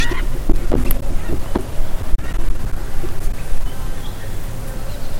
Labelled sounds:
Military Macaw (Ara militaris)
- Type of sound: song
- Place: Aparta Hotel el Oasis, Taganga, Santa Marta, Magdalena, Colombia
- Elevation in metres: 70
- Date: 2017-01-07 16:30
- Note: A distant flock was heard on dry forest near the buffer zone of tayrona national park. Recording distance was at least 50 meters or more